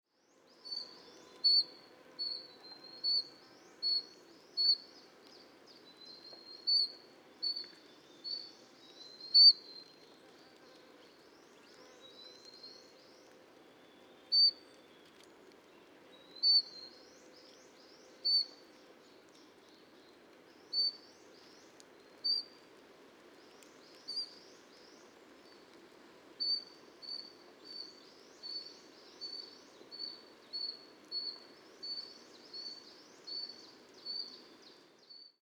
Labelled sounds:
Common Chiffchaff (Phylloscopus collybita)
- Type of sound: call
- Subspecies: tristis
- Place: Roodbarak, Iran
- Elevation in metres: 1400
- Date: 2017-04-15 10:24